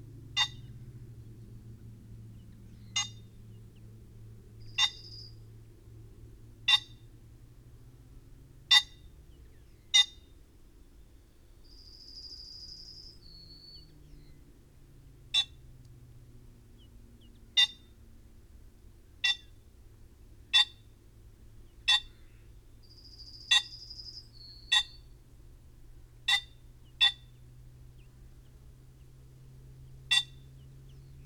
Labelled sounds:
Common Pheasant (Phasianus colchicus)
- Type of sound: call